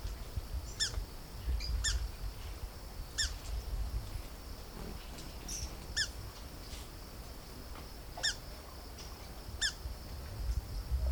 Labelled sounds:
Brazilian Ruby (Clytolaema rubricauda)
- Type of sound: song